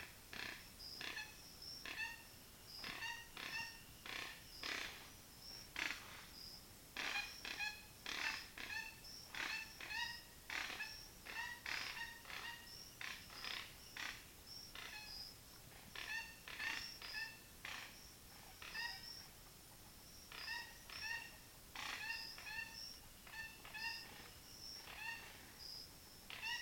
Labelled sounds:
Plate-billed Mountain Toucan (Andigena laminirostris)
- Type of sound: song